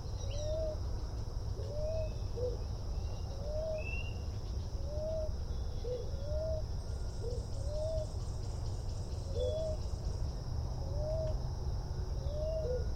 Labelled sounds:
Common Ground Dove (Columbina passerina)
- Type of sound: song